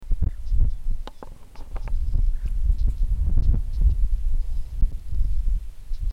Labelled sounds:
Dot-winged Crake (Laterallus spiloptera)
- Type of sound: song
- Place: Rio Luján (Reserva Otamendi), Campana, Prov. Buenos Aires, Argentina
- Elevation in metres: 18
- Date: 2010-10-10 15:41
- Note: After playback (aprox. 30 minutes later)